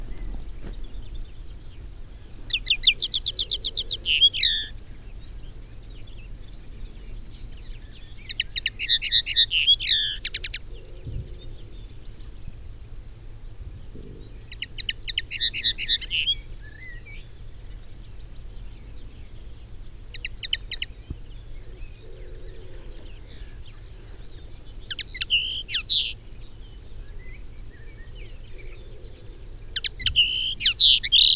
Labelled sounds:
Common Linnet (Linaria cannabina)
- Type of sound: song
- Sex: male
- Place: Ryedale District (near Helperthorpe), North Yorkshire, England, United Kingdom
- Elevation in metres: 80
- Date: 2012-06-30 05:49